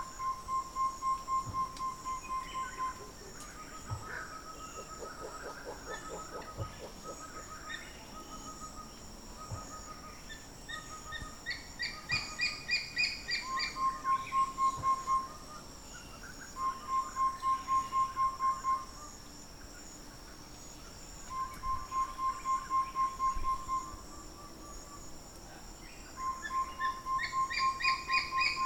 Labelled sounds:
African Pied Hornbill (Lophoceros fasciatus)
- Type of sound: call